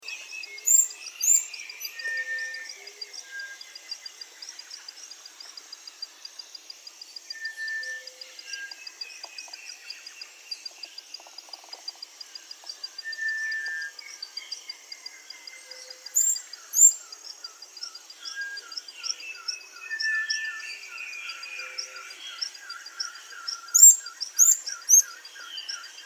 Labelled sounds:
Rufous-breasted Piculet (Picumnus rufiventris)
- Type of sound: song
- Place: Peru Oceania, Madre de Dios, Peru
- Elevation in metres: 250
- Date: 2009-10-30 08:35